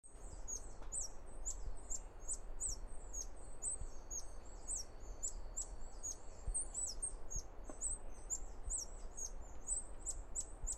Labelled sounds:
Stripe-throated Hermit (Phaethornis striigularis)
- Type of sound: song
- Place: Mindo, Pichincha, Ecuador
- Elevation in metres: 1500
- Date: 2006-05-10 9:30